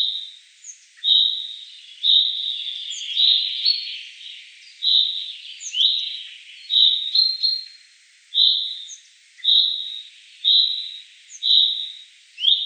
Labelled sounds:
Common Chaffinch (Fringilla coelebs)